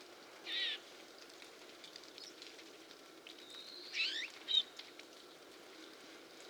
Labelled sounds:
White-winged Snowfinch (Montifringilla nivalis)
- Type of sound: flight call
- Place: Le Reposoir, Haute-Savoie, Auvergne-Rhône-Alpes, France
- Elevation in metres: 1900
- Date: 2020-06-11 07:00